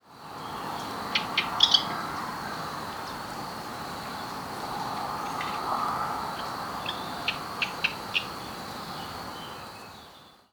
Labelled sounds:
Eurasian Reed Warbler (Acrocephalus scirpaceus)
- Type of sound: call, song
- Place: Ribeira da Assêca - Ponte São Domingos, Tavira, Faro, Portugal
- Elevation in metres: 10
- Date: 2022-07-11 07:33